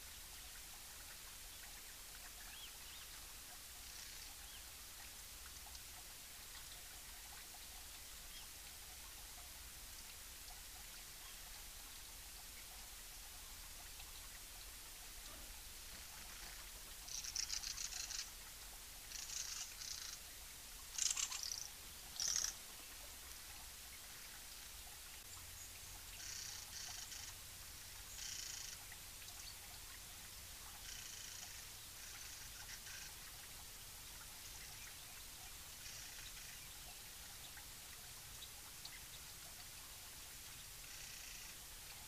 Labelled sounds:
Mistle Thrush (Turdus viscivorus)